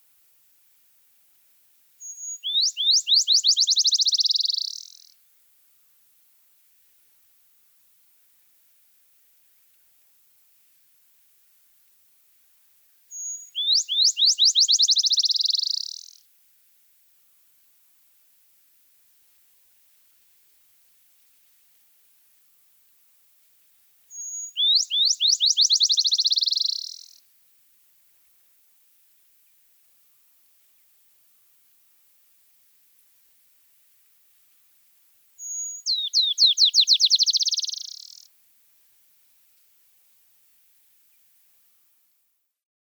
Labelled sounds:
Black-chinned Sparrow (Spizella atrogularis)
- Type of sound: song